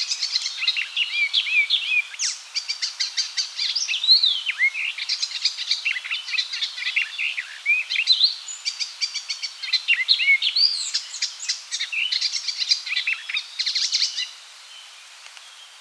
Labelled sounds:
Icterine Warbler (Hippolais icterina)